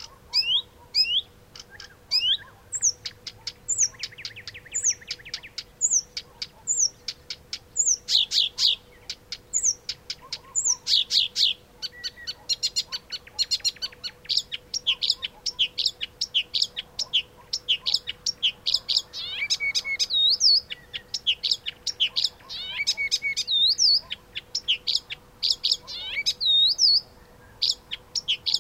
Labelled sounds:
Blyth's Reed Warbler (Acrocephalus dumetorum)
- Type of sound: song